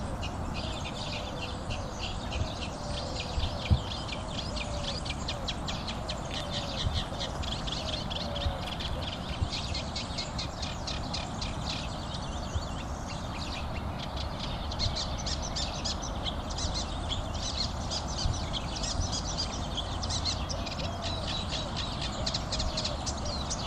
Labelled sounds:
African Reed Warbler (Acrocephalus baeticatus)
- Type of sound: song